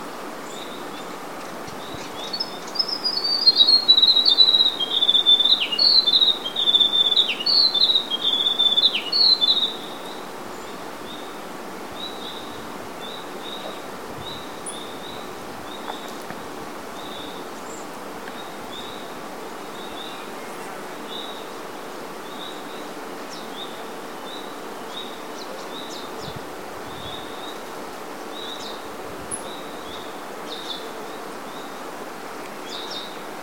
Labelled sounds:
Grey Gerygone (Gerygone igata)
- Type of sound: song
- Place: Arthur's Pass, Selwyn District, Canterbury, New Zealand
- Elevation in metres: 900
- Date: 2018-11-21 17:00
- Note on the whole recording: Singing from canopy of southern beech (c. 15 m above ground)